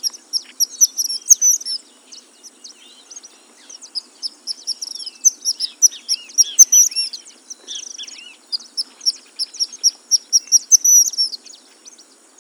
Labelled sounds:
White-throated Kingbird (Tyrannus albogularis)